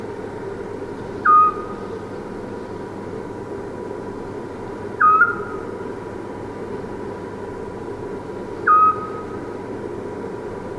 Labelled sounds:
Eurasian Scops Owl (Otus scops)
- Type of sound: song
- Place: Grabels, Hérault, Occitanie, France
- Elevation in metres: 100
- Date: 2021-04-06 01:30
- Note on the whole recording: Une belle séquence avec harmoniques d'un petit duc qui s'est posé pas loin de l'enregistreur